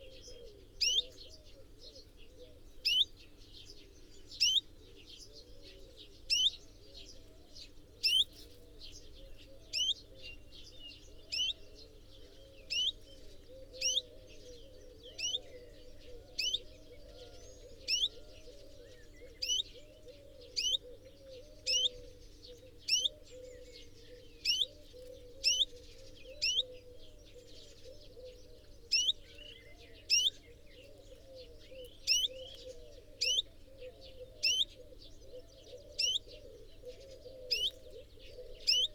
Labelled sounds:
Common Chiffchaff (Phylloscopus collybita)
- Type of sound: call